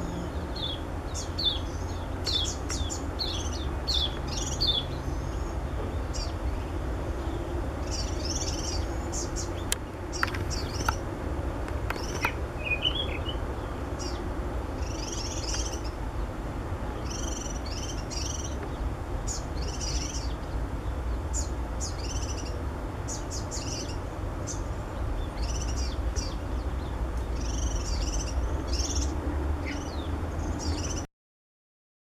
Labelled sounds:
Cape White-eye (Zosterops virens)
- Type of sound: call